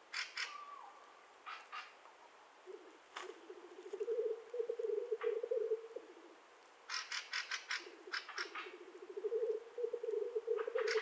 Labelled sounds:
Black Grouse (Lyrurus tetrix)